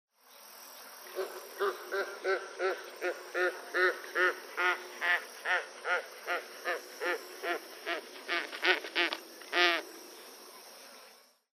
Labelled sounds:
American White Ibis (Eudocimus albus)
- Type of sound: flight call
- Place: Viera Wetlands, Florida, United States
- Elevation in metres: 10
- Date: 2013-08-17 08:25
- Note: landed just before last call